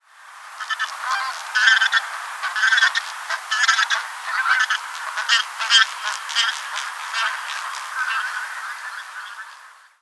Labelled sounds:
Pink-footed Goose (Anser brachyrhynchus)
- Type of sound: call, flight call
- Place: Levanger, Levanger, Nord-Trøndelag, Norway
- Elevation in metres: 20
- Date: 2015-04-20 18:00